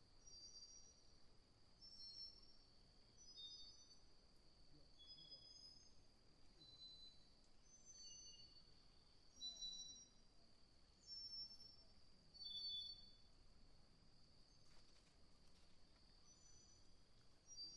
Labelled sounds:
Andean Solitaire (Myadestes ralloides)
- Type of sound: song